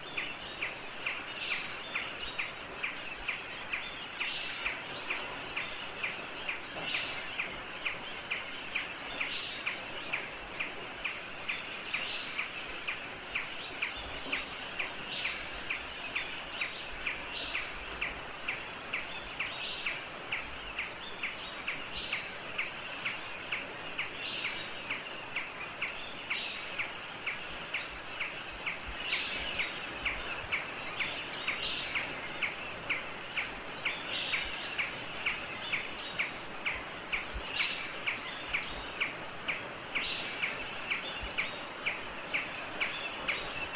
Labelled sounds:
Rufous-vented Tapaculo (Scytalopus femoralis)
- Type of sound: song